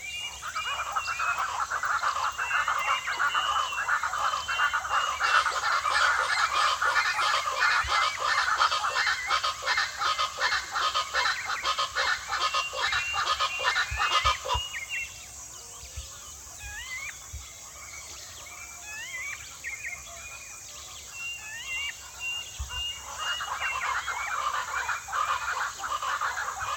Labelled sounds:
Little Chachalaca (Ortalis motmot)
- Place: Montsinery-Tonnegrande, Arrondissement of Cayenne, French Guiana
- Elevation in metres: 30
- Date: 2022-11-06 06:10
- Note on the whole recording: Display calls of several ind. perched in trees. +6dB not filtered